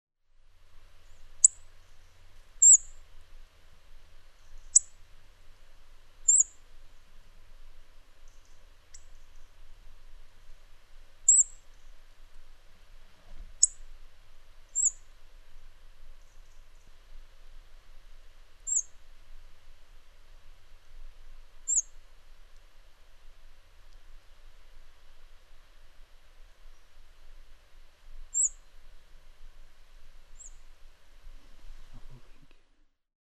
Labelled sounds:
Hawfinch (Coccothraustes coccothraustes)
- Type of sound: call
- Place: Treignes, Namur, Belgium
- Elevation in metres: 280
- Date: 2022-01-24 11:00